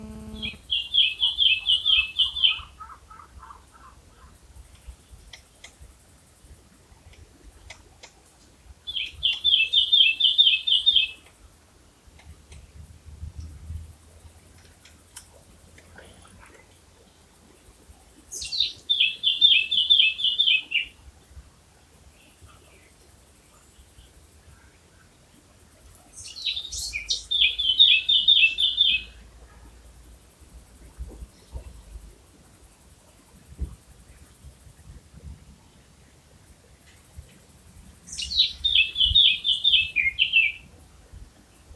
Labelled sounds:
Eurasian Blackcap (Sylvia atricapilla)
- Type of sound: song
- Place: Campi Flegrei, Italy
- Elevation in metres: 100
- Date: 2017-06-24 13:37